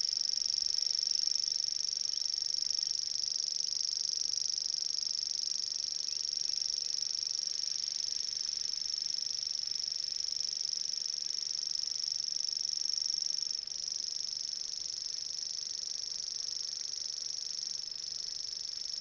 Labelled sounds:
Common Grasshopper Warbler (Locustella naevia)
- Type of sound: song